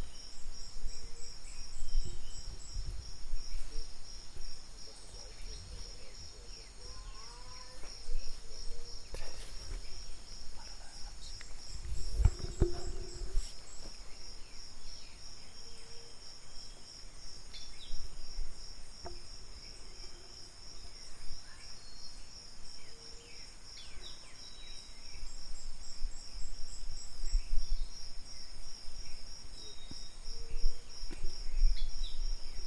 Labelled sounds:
Purple Honeycreeper (Cyanerpes caeruleus)
- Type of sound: call